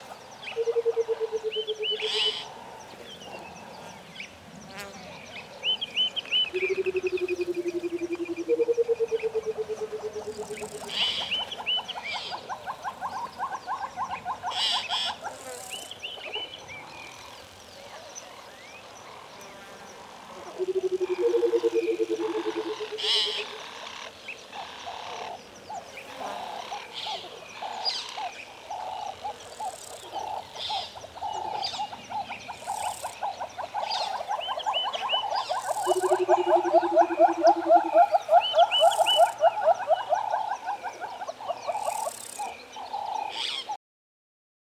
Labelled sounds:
Burchell's Coucal (Centropus burchellii)
- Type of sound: call
- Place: Zaagkuildrift road to Kgomo-Kgomo, Gauteng, South Africa
- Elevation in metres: 1000
- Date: 2021-02-24 09:00